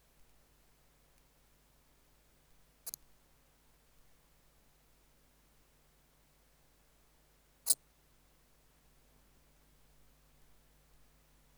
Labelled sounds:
Dancona's Marbled Bush-cricket (Eupholidoptera danconai)
- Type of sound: calling song
- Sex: male
- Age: adult
- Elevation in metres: 1700
- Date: 2017-08-02
- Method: studio recording
- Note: original filename: Eupholidoperadanconai2017_02.wav, in Droso-Röhrchen